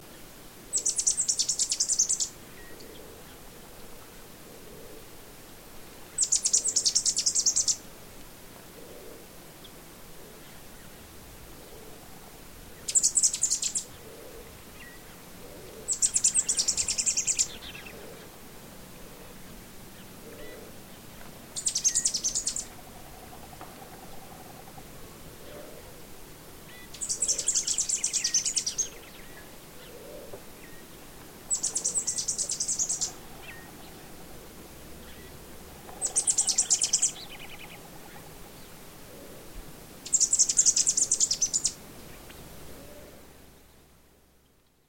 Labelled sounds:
Tamarugo Conebill (Conirostrum tamarugense)
- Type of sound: song
- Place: San Pedro de Atacama, El Loa, Antofagasta, Chile
- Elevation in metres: 2400
- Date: 2019-10-16 08:00